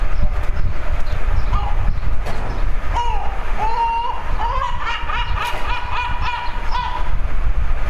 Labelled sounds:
Yellow-legged Gull (Larus michahellis)
- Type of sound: call
- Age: adult
- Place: Baix Empordà (near Palamós), Girona, Catalunya, Spain
- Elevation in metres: 10
- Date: 2022-07-03 12:00